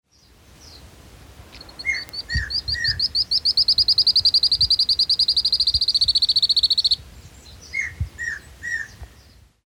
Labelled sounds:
White-chinned Thistletail (Asthenes fuliginosa)
- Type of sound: song
- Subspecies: fumigata
- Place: Pichincha: sw-slope of Volcán Corazon, Ecuador
- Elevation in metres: 3870
- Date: 1995-01-24 06:15